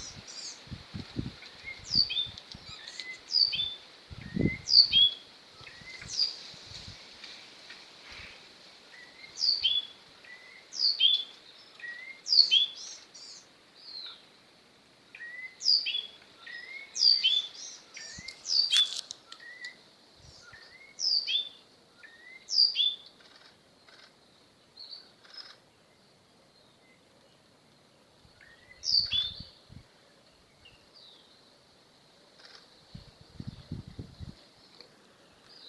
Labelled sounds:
Black Catbird (Melanoptila glabrirostris)
- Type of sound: song
- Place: San Miguel, Quintana Roo, Mexico
- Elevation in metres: 10
- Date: 2015-04-20 09:00